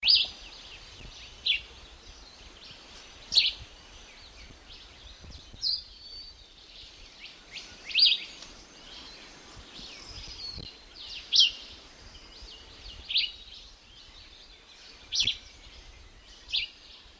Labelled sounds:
Yellow-green Vireo (Vireo flavoviridis)
- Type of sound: song
- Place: La Borona, Nicaragua
- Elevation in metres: 200
- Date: 2016-06-01 07:30